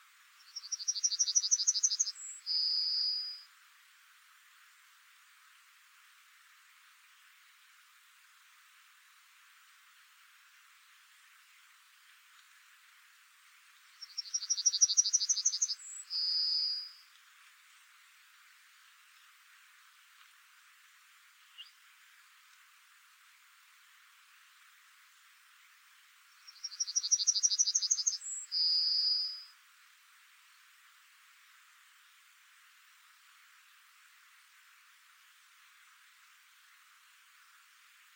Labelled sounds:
Yellowhammer (Emberiza citrinella)
- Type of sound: song